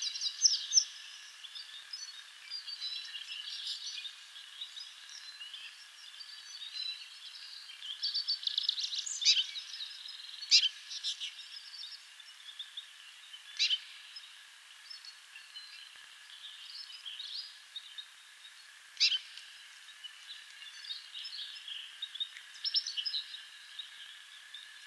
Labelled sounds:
Lawrence's Goldfinch (Spinus lawrencei)
- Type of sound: call, imitation, song, mimicry/imitation
- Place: Mike's Sky Rancho, Sierra San Pedro Martir, Baja California, Mexico
- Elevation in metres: 1200
- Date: 2021-05-18 12:35